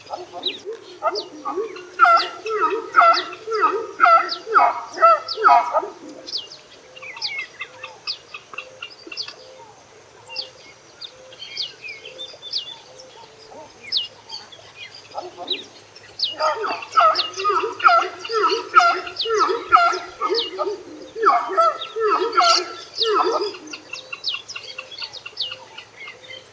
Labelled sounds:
Horned Screamer (Anhima cornuta)
- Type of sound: duet, song
- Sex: female, male
- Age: adult
- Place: Taquaral de Goiás, Taquaral de Goiás, Goiás, Brazil
- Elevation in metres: 750
- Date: 2022-03-03 9:02